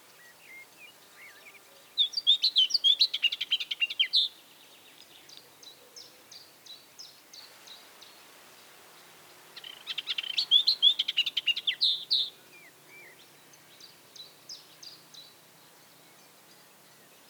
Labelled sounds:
Hume's Whitethroat (Curruca althaea)
- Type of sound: song